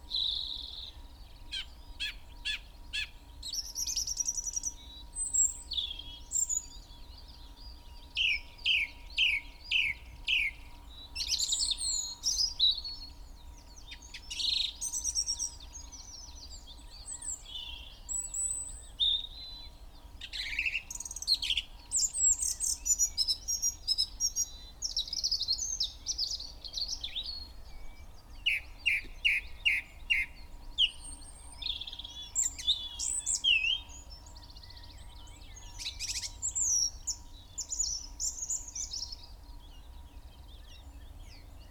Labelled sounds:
Song Thrush (Turdus philomelos)
- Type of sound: song